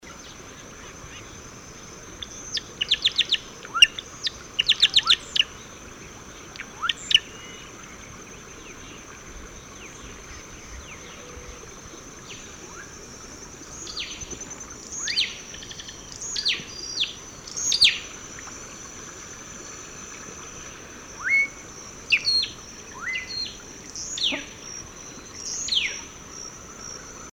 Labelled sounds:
Scrub Blackbird (Dives warczewiczi)
- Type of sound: duet
- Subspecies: warczewiczi
- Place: Guayas: Salanguillo, Ecuador
- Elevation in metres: 100
- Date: 1992-07-16 17:00